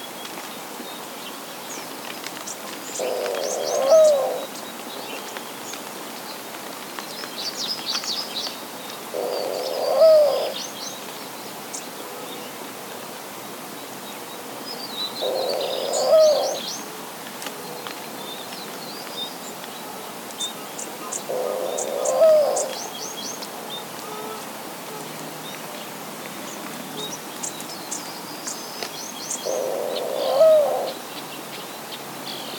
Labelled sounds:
Mourning Dove (Zenaida macroura)
- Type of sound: call